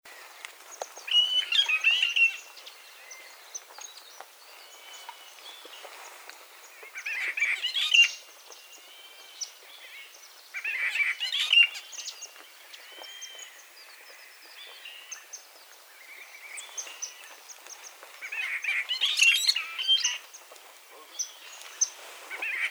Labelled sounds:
Reunion Bulbul (Hypsipetes borbonicus)
- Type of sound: song
- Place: Roche Ecrite trail, Reunion NP, France
- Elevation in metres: 1400
- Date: 2007-11-12 13:30